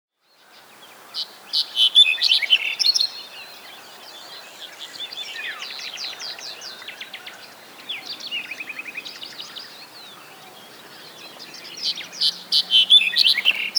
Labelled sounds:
Black-headed Bunting (Emberiza melanocephala)
- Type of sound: song
- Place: Golubovci Urban Municipality, Podgorica, Montenegro
- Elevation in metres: 10
- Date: 2016-05-27 06:00